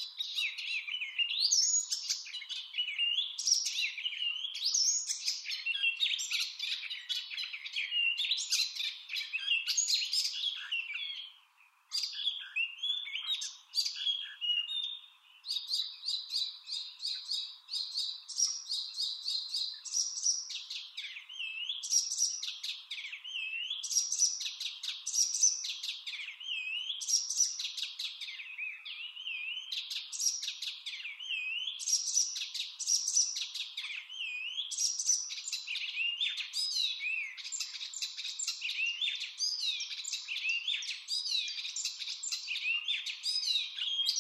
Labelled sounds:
Icterine Warbler (Hippolais icterina)
- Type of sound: song